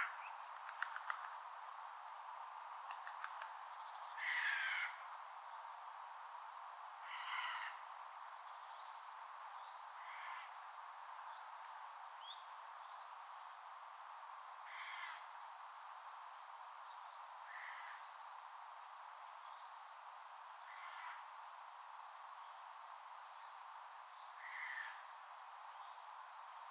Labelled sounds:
Eurasian Jay (Garrulus glandarius)
- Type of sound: call